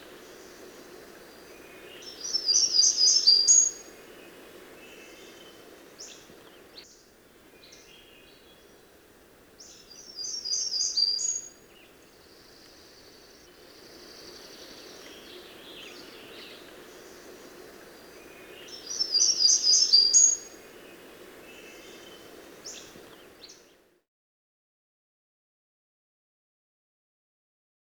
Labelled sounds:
Townsend's Warbler (Setophaga townsendi)
- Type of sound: song